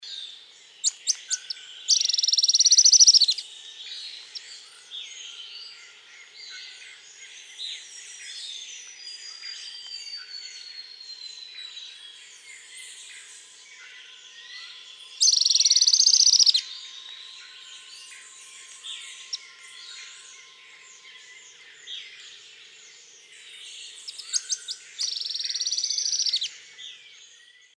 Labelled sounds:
Southern Bristle Tyrant (Pogonotriccus eximius)
- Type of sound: song
- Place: Serra da Cantareira, Guarulhos, Sao Paulo state, Brazil
- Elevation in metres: 930
- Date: 2000-10-21 06:49
- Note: Secondary montane forest. About 15 m above ground